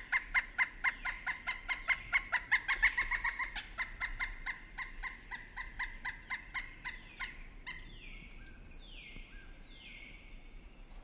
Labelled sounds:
Pileated Woodpecker (Dryocopus pileatus)